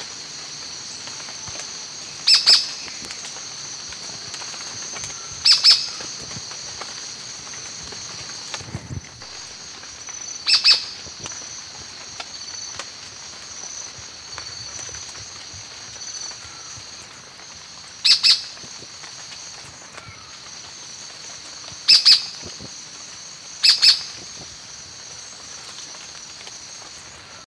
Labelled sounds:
Rusty-belted Tapaculo (Liosceles thoracicus)
- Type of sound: alarm call